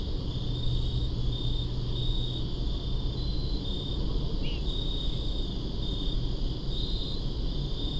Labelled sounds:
Rose-breasted Grosbeak (Pheucticus ludovicianus)
- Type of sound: nocturnal flight call
- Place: Elkins Park, PA, United States
- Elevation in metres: 60
- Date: 2022-09-16 00:07